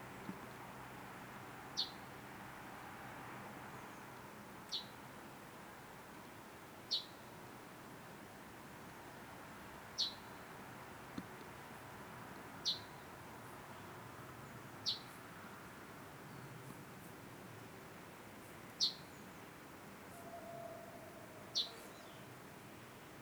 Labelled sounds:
Yellowhammer (Emberiza citrinella)
- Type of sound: call
- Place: Gmina Rydzyna (near Nowa Wieś), Leszno County, Greater Poland Voivodeship, Poland
- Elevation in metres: 110
- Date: 2023-07-26 16:47
- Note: Edge of coniferous forest. Birds calling from a pine just before take off. No edit